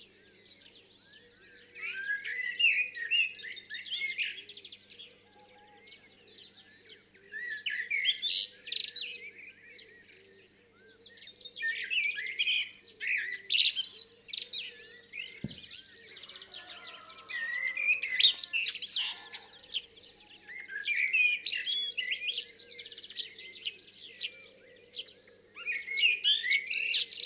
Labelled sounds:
Common Blackbird (Turdus merula)
- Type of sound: song